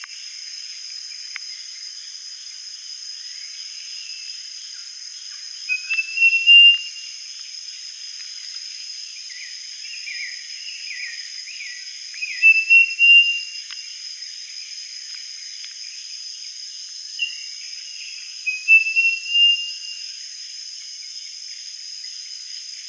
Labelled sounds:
Scaly-breasted Illadopsis (Illadopsis albipectus)
- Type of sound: song
- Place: Semuliki Forest NP, Uganda
- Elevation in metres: 700
- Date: 2018-08-03 08:30